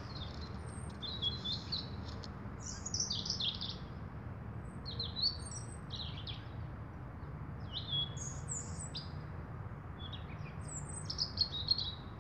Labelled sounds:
European Robin (Erithacus rubecula)